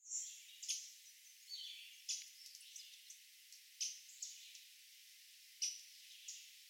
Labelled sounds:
Ovenbird (Seiurus aurocapilla)
- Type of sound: alarm call
- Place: Fants Grove Wildlife Management Area, Anderson County, South Carolina, United States
- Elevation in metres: 260
- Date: 2016-04-26 11:00
- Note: High pass filter used to remove background noise